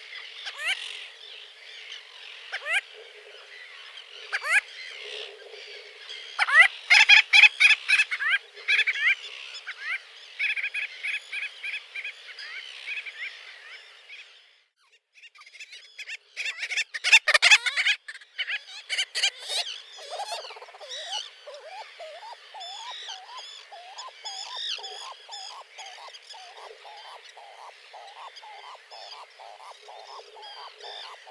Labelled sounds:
Gull-billed Tern (Gelochelidon nilotica)